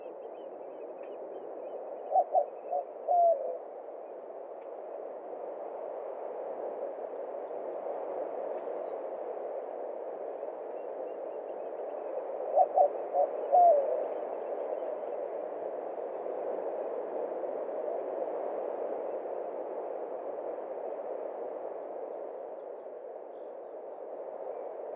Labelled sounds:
White-winged Dove (Zenaida asiatica)
- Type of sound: song
- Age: adult
- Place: Salina, Sinaloa, Mexico
- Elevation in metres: 0
- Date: 2020-06-08 08:00